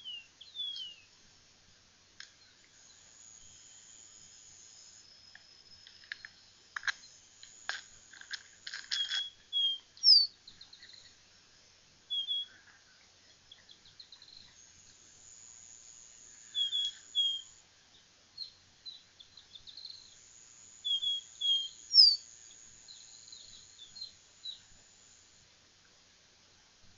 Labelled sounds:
Dark-throated Seedeater (Sporophila ruficollis)
- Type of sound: song